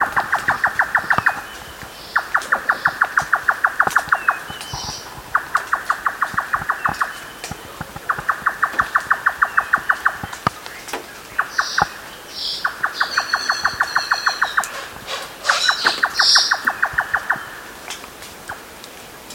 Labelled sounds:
Grey Nightjar (Caprimulgus jotaka)
- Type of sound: call
- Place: Phu Lung Wildlife Santuary, Thailand
- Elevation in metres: 1500
- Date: 2022-02-22 06:30